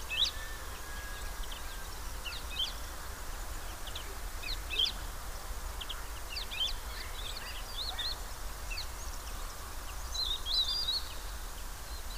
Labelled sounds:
Crested Lark (Galerida cristata)
- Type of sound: flight call